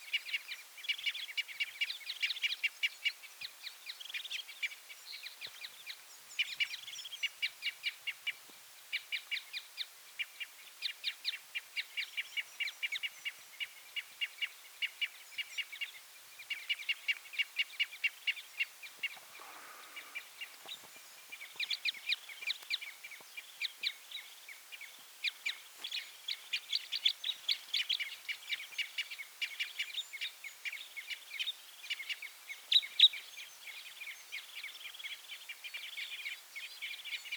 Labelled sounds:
Red Crossbill (Loxia curvirostra)